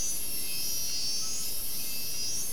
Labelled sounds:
Grey Tinamou (Tinamus tao)
- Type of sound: call
- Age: adult
- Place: Sinop, Mato Grosso, Estrada Clotilde, Brazil
- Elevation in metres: 380
- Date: 2022-09-20 17:12
- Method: in the hand